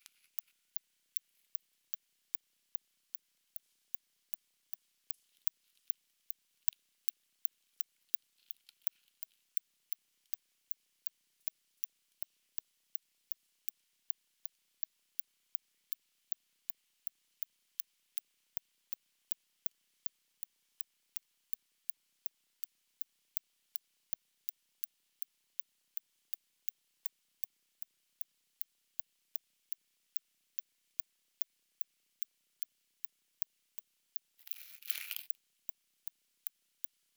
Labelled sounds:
Cyrtaspis scutata
- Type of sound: calling song
- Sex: male
- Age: adult
- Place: Amersfoort, Park Randenbroek, Netherlands
- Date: 2020-11-17 23:13